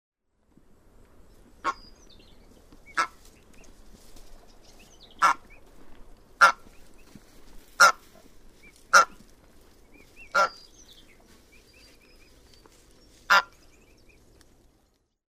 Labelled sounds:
Cape Barren Goose (Cereopsis novaehollandiae)
- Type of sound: call
- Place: Philip Island, Victoria, Australia
- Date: 2023-10-11 14:00